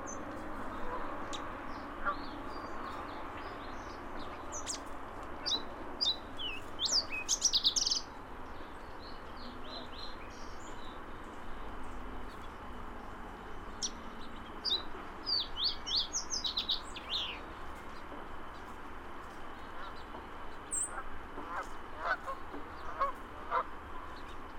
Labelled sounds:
Sooty Fox Sparrow (Passerella unalaschcensis)